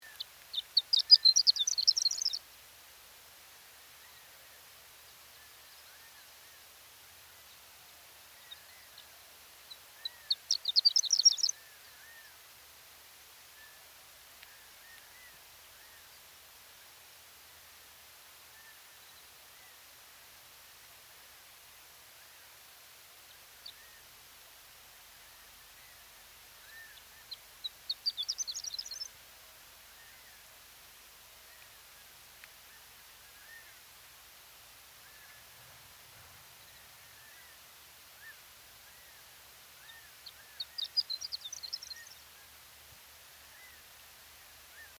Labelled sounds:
Horned Lark (Eremophila alpestris)
- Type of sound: song
- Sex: male
- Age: adult
- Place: Cibola, La Paz County, Arizona, United States
- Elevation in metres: 70
- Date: 2020-05-08 06:00
- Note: About 30m away in grassy field with scattered shrubs